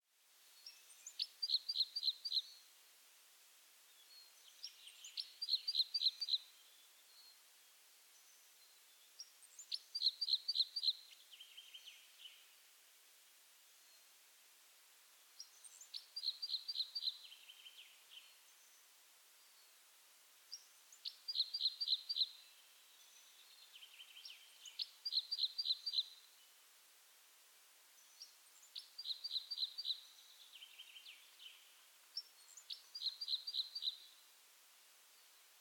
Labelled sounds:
Red Crossbill (Loxia curvirostra)
- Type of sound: song
- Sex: male
- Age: adult
- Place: Stolowe Mts. NP, kłodzki, Województwo dolnośląskie, Poland
- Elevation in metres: 600
- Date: 2022-07-07 08:00
- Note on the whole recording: spruce forest with dead and life trees